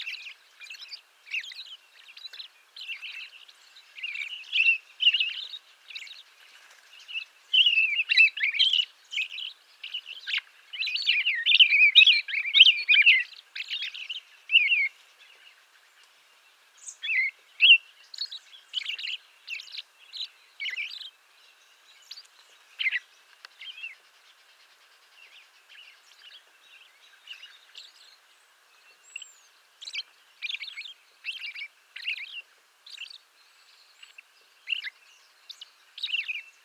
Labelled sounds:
American Robin (Turdus migratorius)